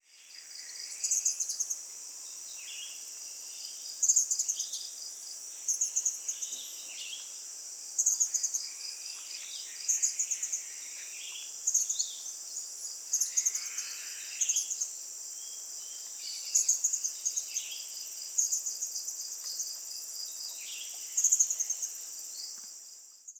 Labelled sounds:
Brown-streaked Flycatcher (Muscicapa williamsoni)
- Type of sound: call
- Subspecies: umbrosa
- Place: Hulu Langat District (near Hulu Langat), Selangor, Malaysia
- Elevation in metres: 380
- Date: 2023-12-28 09:30